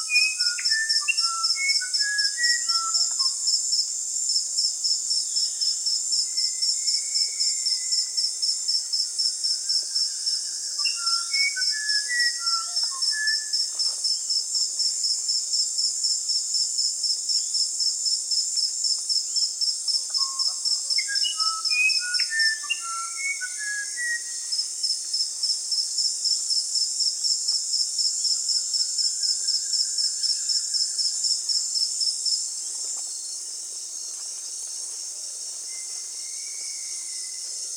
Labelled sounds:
Musician Wren (Cyphorhinus arada)
- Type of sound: song